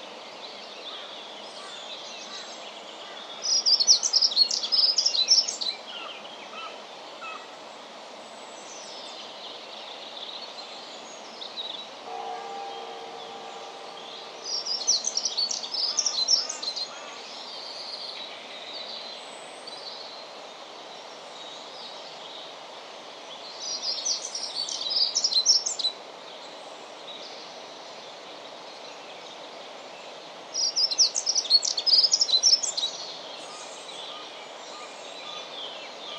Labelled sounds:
Dunnock (Prunella modularis)
- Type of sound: song